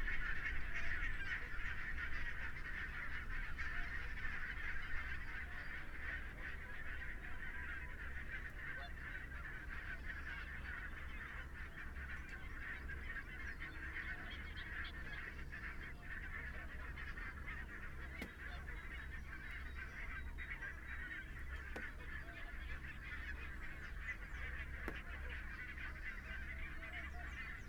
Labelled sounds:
Barnacle Goose (Branta leucopsis)